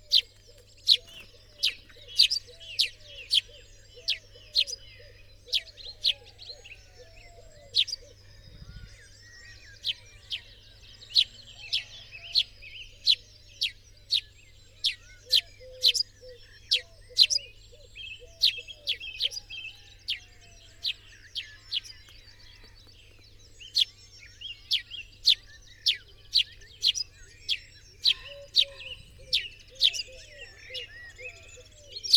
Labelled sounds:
Eurasian Tree Sparrow (Passer montanus)
- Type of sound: call